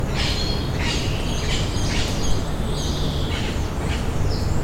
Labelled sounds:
Bronze-winged Parrot (Pionus chalcopterus)
- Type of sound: flight call
- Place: Armenia, Armenia, Quindío, Colombia
- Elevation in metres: 1500
- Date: 2018-12-26 08:53
- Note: Grabación hecha en el Parque de la Vida, al interior de la ciudad de Armenia